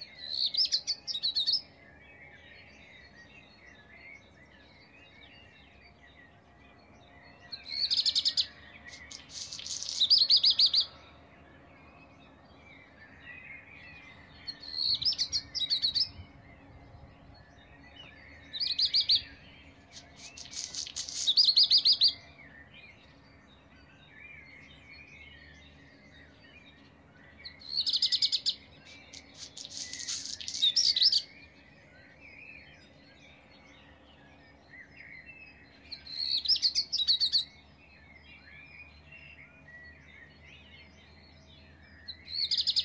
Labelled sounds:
Black Redstart (Phoenicurus ochruros)
- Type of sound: song